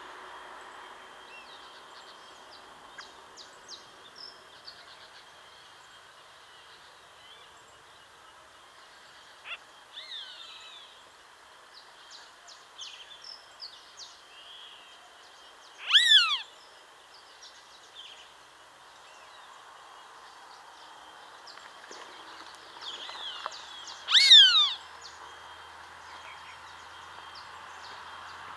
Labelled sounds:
Roadside Hawk (Rupornis magnirostris)
- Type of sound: call